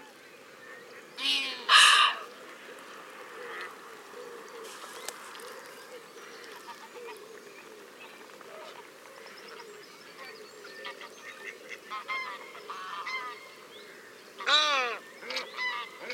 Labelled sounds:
Egyptian Goose (Alopochen aegyptiaca)
- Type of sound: call